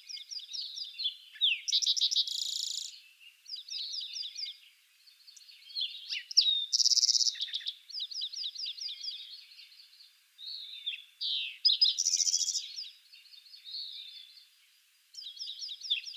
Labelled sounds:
Green-tailed Towhee (Pipilo chlorurus)
- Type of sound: dawn song